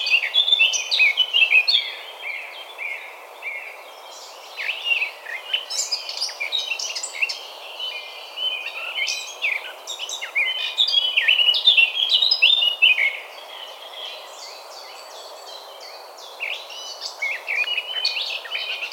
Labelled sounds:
Eurasian Blackcap (Sylvia atricapilla)
- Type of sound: song